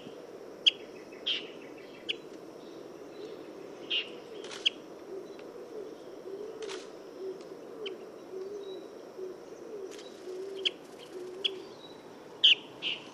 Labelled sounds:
Long-tailed Triller (Lalage leucopyga)